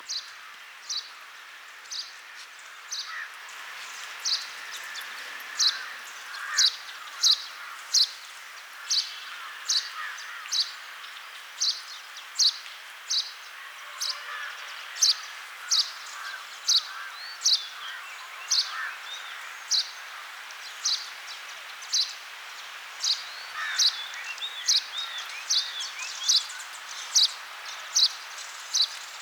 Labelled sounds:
House Sparrow (Passer domesticus)
- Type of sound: call
- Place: Victoria Park, Sri Lanka
- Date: 2022-03-07 08:43
- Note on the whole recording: High pass filter 2khz